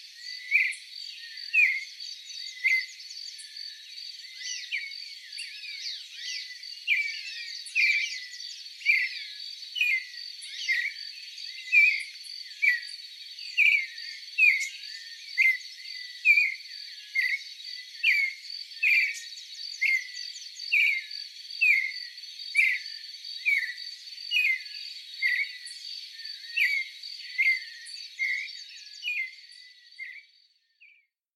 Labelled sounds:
Maranon Thrush (Turdus maranonicus)
- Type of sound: song